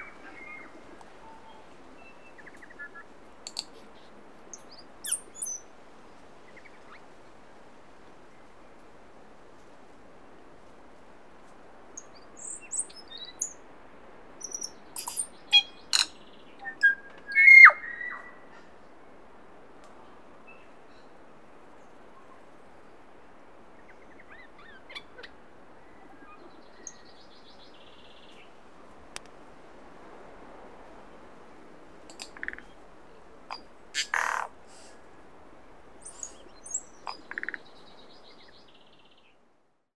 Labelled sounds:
Tui (Prosthemadera novaeseelandiae)
- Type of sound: song